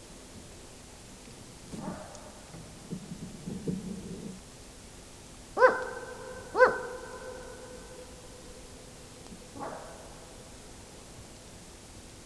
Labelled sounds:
Ural Owl (Strix uralensis)
- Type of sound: alarm call